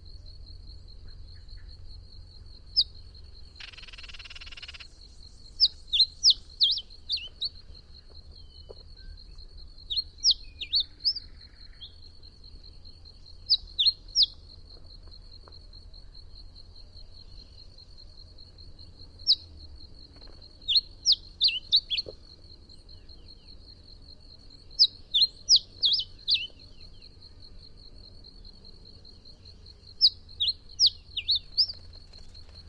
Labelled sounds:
Orange-breasted Bunting (Passerina leclancherii)
- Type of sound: song